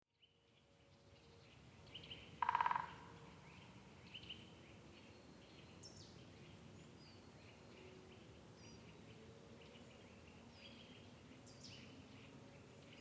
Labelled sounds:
Great Spotted Woodpecker (Dendrocopos major)
- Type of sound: drumming
- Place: Naturpark Stromberg-Heuchelberg, Baden-Württemberg, Germany
- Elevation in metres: 260
- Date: 2015-12-26
- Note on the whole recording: Deciduous forest, late morning